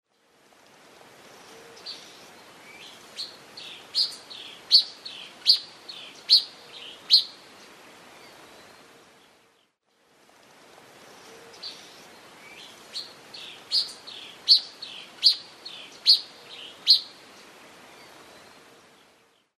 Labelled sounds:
Pacific Elaenia (Myiopagis subplacens)
- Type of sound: call
- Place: Reserva Natural La Ceiba (Zapotillo - Loja) Cabeza de Toro, Ecuador
- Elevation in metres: 460
- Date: 2014-02-15 07:30